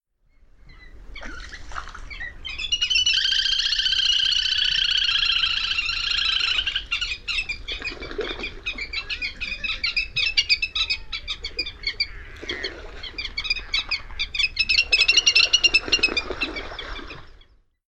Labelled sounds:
Little Grebe (Tachybaptus ruficollis)
- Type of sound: song
- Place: Estany d'Ivars-Vilasana, El Pla d'Urgell, Catalunya, Spain
- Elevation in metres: 240
- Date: 2020-01-04 10:30